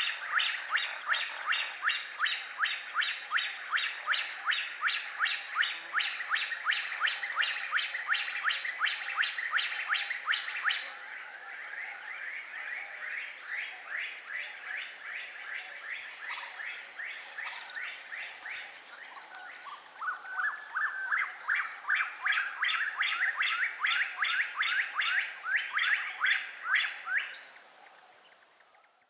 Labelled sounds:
Stone Partridge (Ptilopachus petrosus)
- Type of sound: song